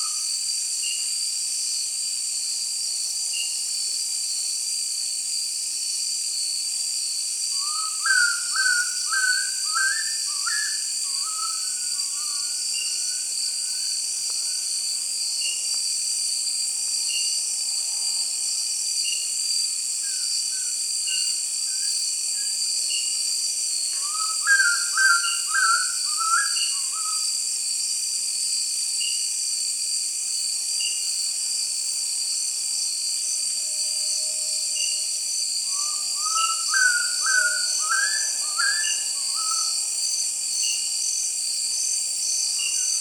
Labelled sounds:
Oriental Bay Owl (Phodilus badius)
- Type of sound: song